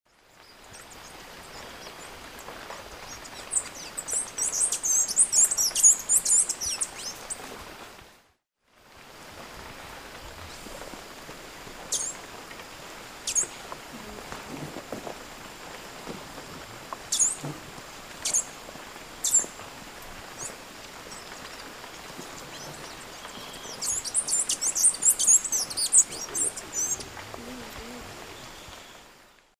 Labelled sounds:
Swallow Tanager (Tersina viridis)
- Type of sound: call, song
- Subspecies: occidentalis
- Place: Napo: km 53 Loreto road, Ecuador
- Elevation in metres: 1150